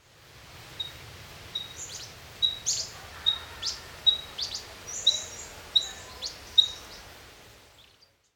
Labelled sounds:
Eastern Spinebill (Acanthorhynchus tenuirostris)
- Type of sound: song
- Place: Barren Grounds, New South Wales, Australia
- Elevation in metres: 600
- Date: 2012-09-12 08:30